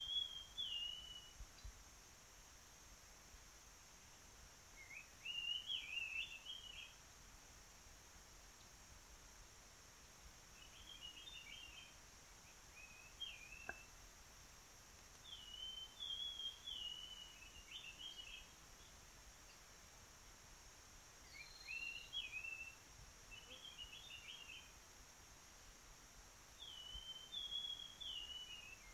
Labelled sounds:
Grey-headed Babbler (Stachyris poliocephala)
- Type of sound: song
- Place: SAFE project, Sabah, Borneo, Malaysia
- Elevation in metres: 326
- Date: 2019-08-04 07:16